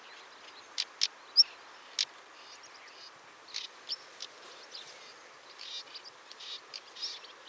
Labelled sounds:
European Stonechat (Saxicola rubicola)
- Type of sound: call
- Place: Ouessant, Finistère, Bretagne, France
- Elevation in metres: 20
- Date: 2020-08-16 09:00